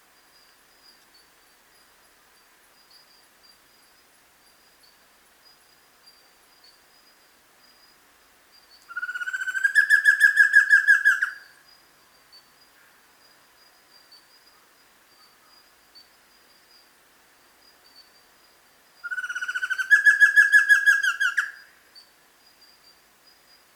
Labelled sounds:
Giant Antshrike (Batara cinerea)
- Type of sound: song